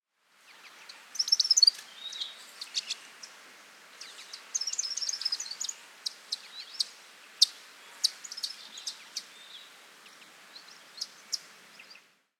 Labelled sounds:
Yellow-rumped Thornbill (Acanthiza chrysorrhoa)
- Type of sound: call, song
- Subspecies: leighi
- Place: Flinders Ranges, South Australia, Australia
- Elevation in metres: 280
- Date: 2016-09-03 07:30